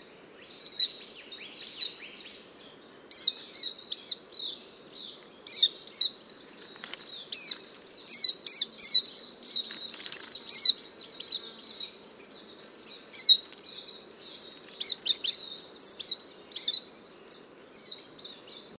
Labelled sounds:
Green-backed White-eye (Zosterops xanthochroa)
- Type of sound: call